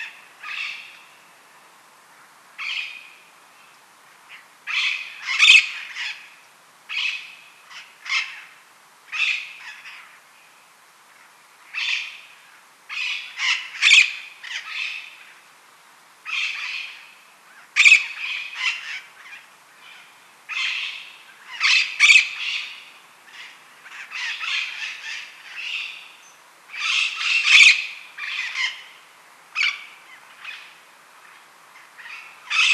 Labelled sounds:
Slender-billed Parakeet (Enicognathus leptorhynchus)
- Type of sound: call perched